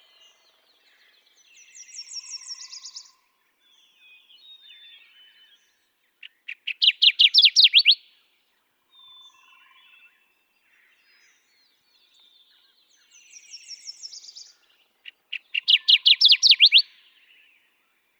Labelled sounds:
Kirtland's Warbler (Setophaga kirtlandii)
- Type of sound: song